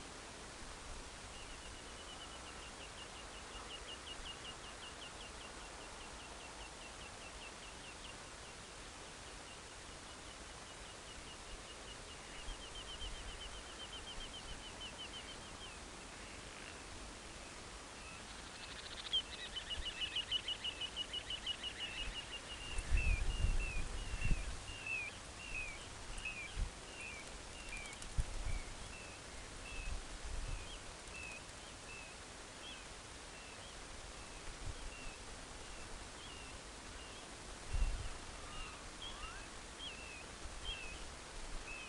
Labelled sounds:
Little Ringed Plover (Charadrius dubius)
- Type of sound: song
- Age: adult
- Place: South Cambridgeshire District (near Stow cum Quy), Cambridgeshire, England, United Kingdom
- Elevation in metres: 10
- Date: 2020-04-25 22:11
- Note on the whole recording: Passive recording (AudioMoth) of birds at a small wetland